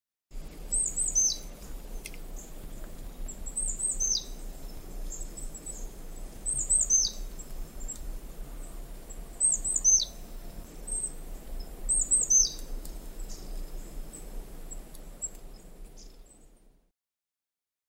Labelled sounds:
Great Tit (Parus major)
- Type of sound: call
- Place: Gmina Lipowiec Kościelny (near Mława), mławski, mazowieckie, Poland
- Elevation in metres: 170
- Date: 2019-02-23 08:00
- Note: Feeding bird, coniferous forest - pine and larch